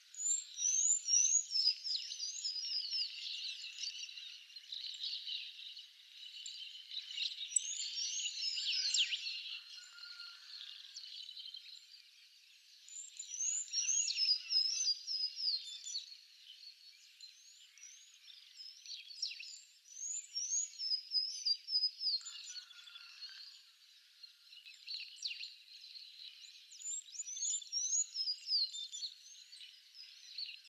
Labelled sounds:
Sayaca Tanager (Thraupis sayaca)
- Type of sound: song